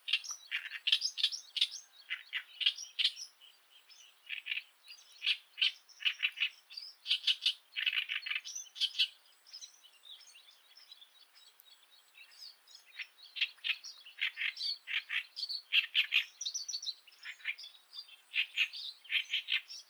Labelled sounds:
Oriental Reed Warbler (Acrocephalus orientalis)
- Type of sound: song
- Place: That Luang (south), Vientiane Prefecture, Laos
- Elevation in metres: 170
- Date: 2020-04-19 08:30
- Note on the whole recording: Same bird as XC547390